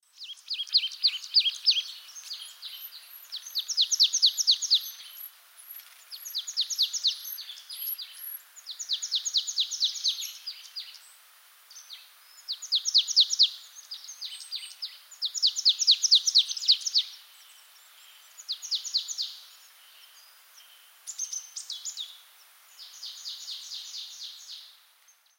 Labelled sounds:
Marsh Tit (Poecile palustris)
- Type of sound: song
- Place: Kiesgrube Tettnanger Wald Bodenseekreis FN, Baden-Württemberg, Germany
- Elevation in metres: 420
- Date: 2015-02-21 13:30